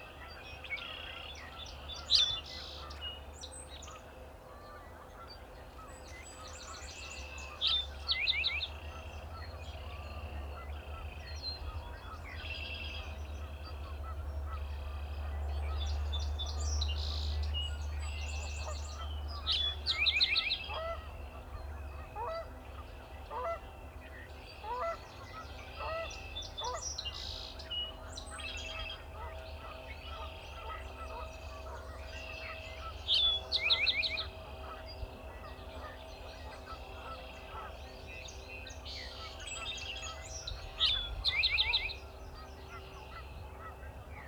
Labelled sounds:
Eastern Towhee (Pipilo erythrophthalmus)
- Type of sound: song